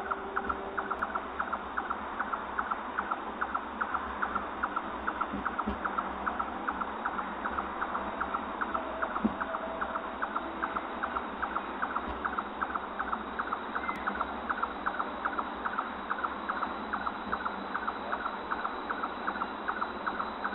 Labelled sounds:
Red-necked Nightjar (Caprimulgus ruficollis)
- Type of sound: song